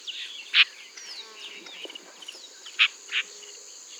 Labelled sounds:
Light-vented Bulbul (Pycnonotus sinensis)
- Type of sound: flight call
- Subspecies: sinensis
- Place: Pak Sha O, Sai Kung District, New Territories, Hong Kong, China
- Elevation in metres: 70
- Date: 2017-11-10 07:00